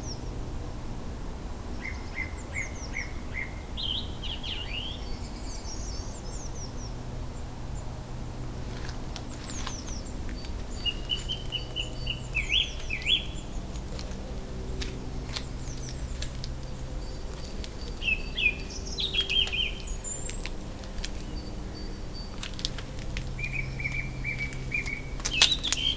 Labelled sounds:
Song Thrush (Turdus philomelos)